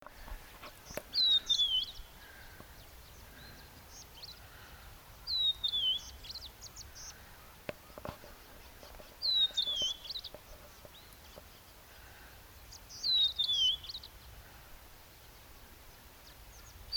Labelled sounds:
Rufous-naped Lark (Mirafra africana)
- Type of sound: song
- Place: Kareeboombult, Hoopstad, Free State, South Africa
- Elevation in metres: 1300
- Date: 2019-04-08 08:30